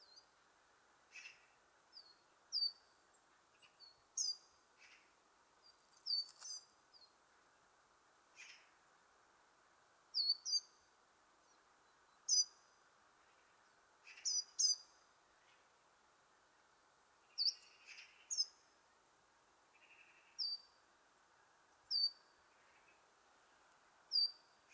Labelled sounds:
Coal Tit (Periparus ater)
- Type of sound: call